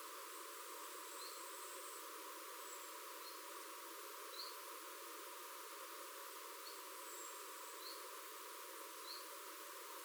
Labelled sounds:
Common Chiffchaff (Phylloscopus collybita)
- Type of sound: call